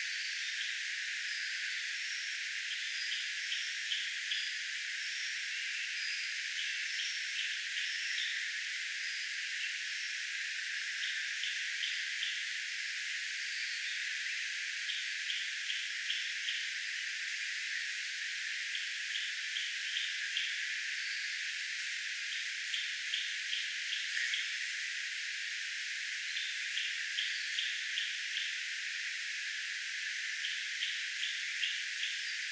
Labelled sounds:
Green-backed Camaroptera (Camaroptera brachyura)
- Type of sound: call